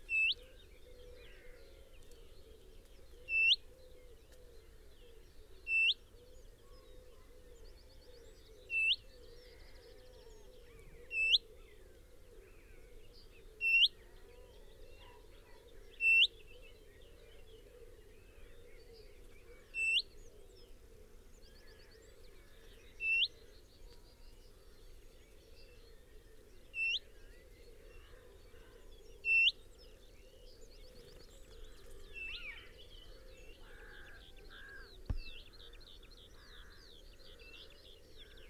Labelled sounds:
Willow Warbler (Phylloscopus trochilus)
- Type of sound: call